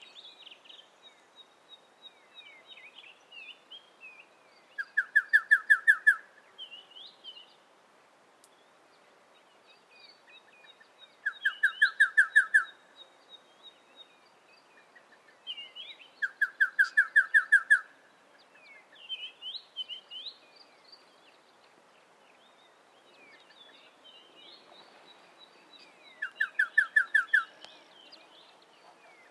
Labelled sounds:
Olive Bushshrike (Chlorophoneus olivaceus)
- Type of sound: call